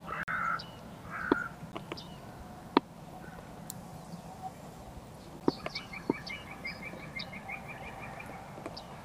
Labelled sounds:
Bearded Reedling (Panurus biarmicus)
- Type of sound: call
- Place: Oder-Spree (near Storkow (Mark)), Brandenburg, Germany
- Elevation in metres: 30
- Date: 2015-04-06 08:35